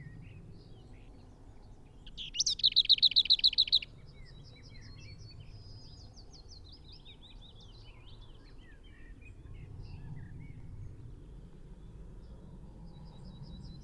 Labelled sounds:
Lesser Whitethroat (Curruca curruca)
- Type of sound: song
- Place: Ryedale District (near West Lutton), North Yorkshire, England, United Kingdom
- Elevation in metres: 100
- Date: 2016-05-04 06:28